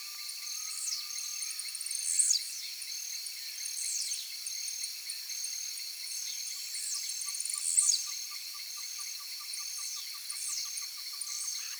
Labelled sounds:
Blue-black Grassquit (Volatinia jacarina)